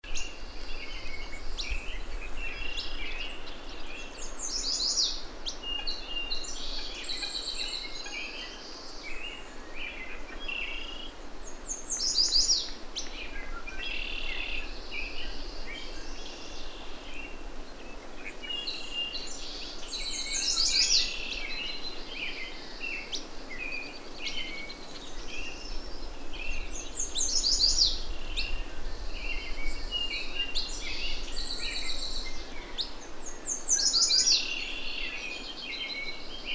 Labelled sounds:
Least Flycatcher (Empidonax minimus)
- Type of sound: call
- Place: 3 km south of Fishing Lake, SK, Canada
- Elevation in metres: 3
- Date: 2013-05-22 07:43